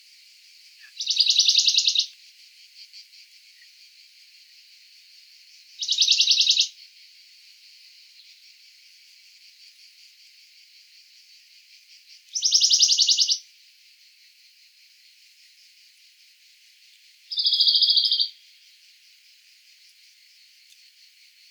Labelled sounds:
Western Bonelli's Warbler (Phylloscopus bonelli)
- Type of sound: song
- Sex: male
- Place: Greccio, Provincia di Rieti, Lazio, Italy
- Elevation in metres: 750
- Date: 2015-07-06 19:00